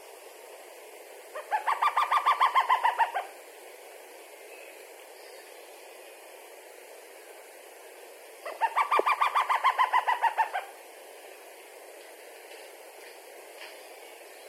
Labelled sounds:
Lattice-tailed Trogon (Trogon clathratus)
- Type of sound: song